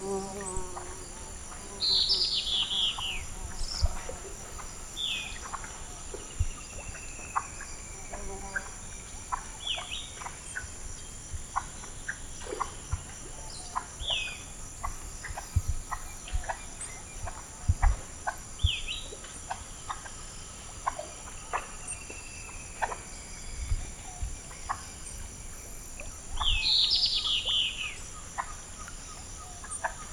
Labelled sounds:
Yellow-crowned Elaenia (Myiopagis flavivertex)
- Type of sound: song
- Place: Anavilhanas Archipelago, Amazonas, Brazil
- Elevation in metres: 10
- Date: 2016-05-14 08:00